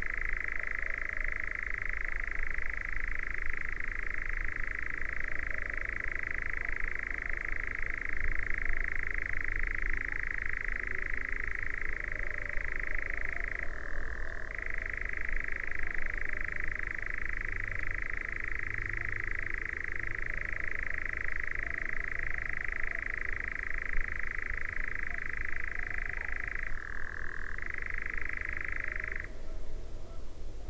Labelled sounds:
European Nightjar (Caprimulgus europaeus)
- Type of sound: song